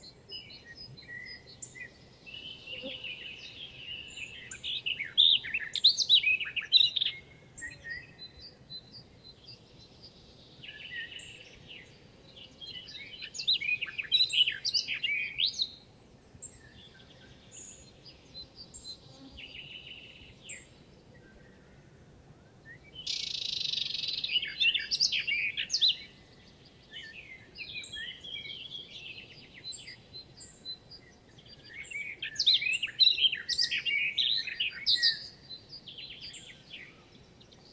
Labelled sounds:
Barred Warbler (Curruca nisoria)